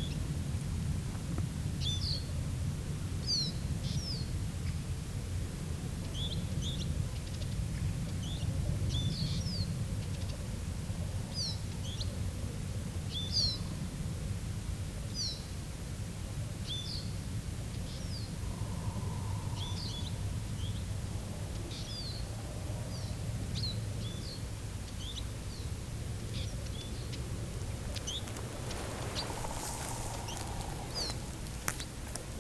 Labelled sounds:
Eurasian Siskin (Spinus spinus)